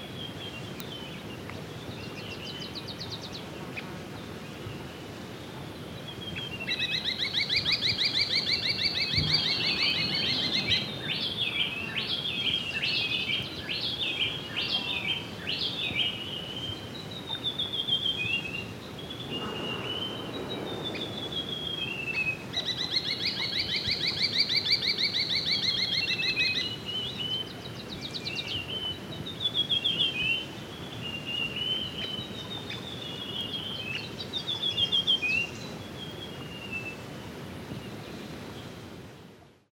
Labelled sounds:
Bar-bellied Woodpecker (Veniliornis nigriceps)
- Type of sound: calls